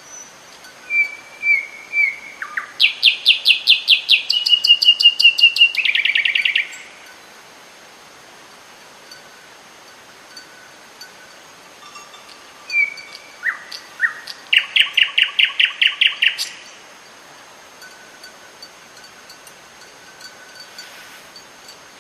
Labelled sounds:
Thrush Nightingale (Luscinia luscinia)
- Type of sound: song